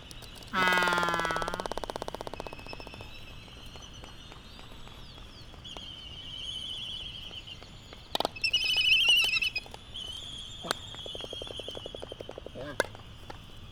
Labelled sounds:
Laysan Albatross (Phoebastria immutabilis)
- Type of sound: call